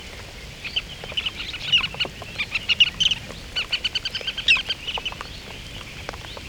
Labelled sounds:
Ruddy Turnstone (Arenaria interpres)
- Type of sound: call
- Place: Nordfriesland (near Tönning), Schleswig-Holstein, Germany
- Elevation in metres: 0
- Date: 2023-08-24 18:30